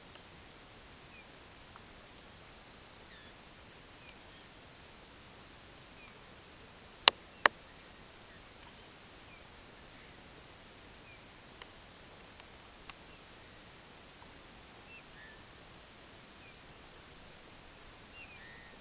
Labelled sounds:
Eurasian Bullfinch (Pyrrhula pyrrhula)
- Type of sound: song